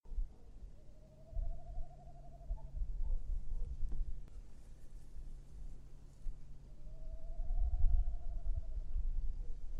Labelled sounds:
Tawny Owl (Strix aluco)
- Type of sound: song
- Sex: male
- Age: adult
- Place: Pléhédel, Côtes-d'Armor, Bretagne, France
- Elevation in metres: 90
- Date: 2020-05-16 01:00
- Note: "Snipe call"